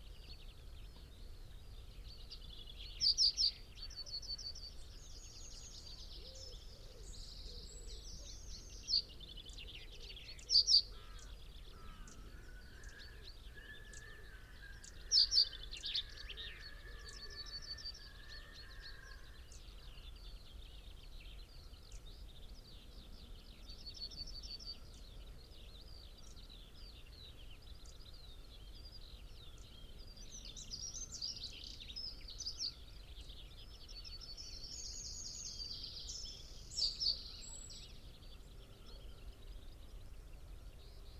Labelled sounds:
Common Reed Bunting (Emberiza schoeniclus)
- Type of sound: song